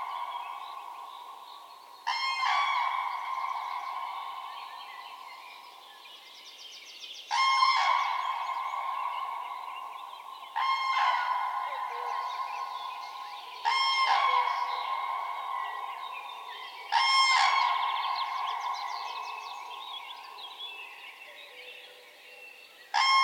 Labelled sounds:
Common Crane (Grus grus)
- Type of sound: song